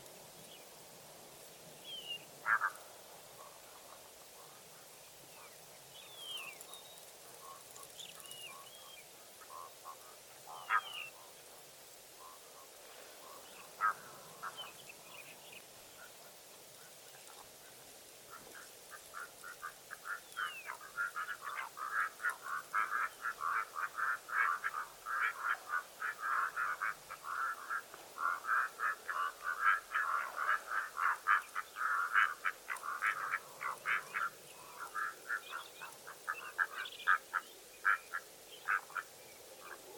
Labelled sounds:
Karoo Korhaan (Eupodotis vigorsii)
- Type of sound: duet, flight call, song
- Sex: female, male
- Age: adult
- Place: VP4, Aberdeen Plain, Sarah Baartman District Municipality, Eastern Cape, South Africa
- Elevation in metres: 850
- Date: 2022-06-30 07:15
- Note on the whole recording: A single bird uttering short, sharp 1,2 & 4-syllable calls in flight (0:01 to 0:48,1:23 to 1:29,1:43), as well as a number of pairs of birds duetting (territorial vocalizations) in semi-arid Karoo veld, close to a low, rocky ridge. Minimal high pass filtering applied; normalized to -6dB